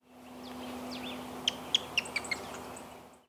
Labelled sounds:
Pearly-vented Tody-Tyrant (Hemitriccus margaritaceiventer)
- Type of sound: song
- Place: Florida, Santa Cruz, Bolivia
- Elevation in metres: 1400
- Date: 2015-08-26 08:30